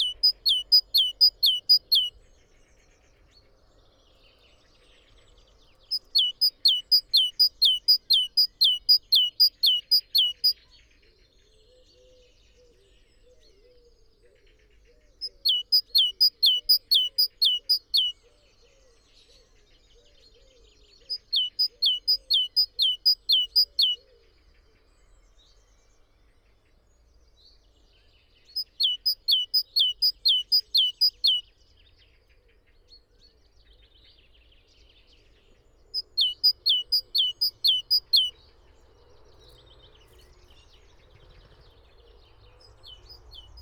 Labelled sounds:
Great Tit (Parus major)
- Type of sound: song